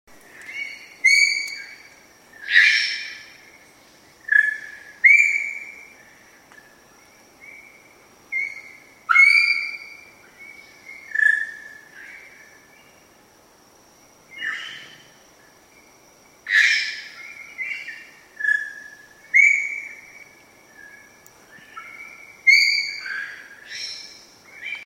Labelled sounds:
Three-wattled Bellbird (Procnias tricarunculatus)
- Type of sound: call, song
- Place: Sierra de Agalta, Sector El Ocotal, Departamento de Olancho, Honduras
- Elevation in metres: 1400
- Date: 2018-09-15 11:30